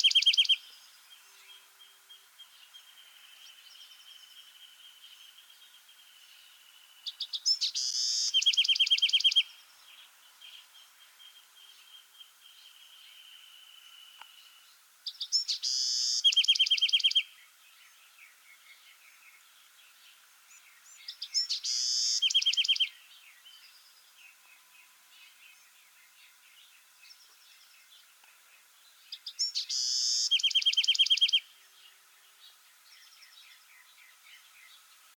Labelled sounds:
Bewick's Wren (Thryomanes bewickii)
- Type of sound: song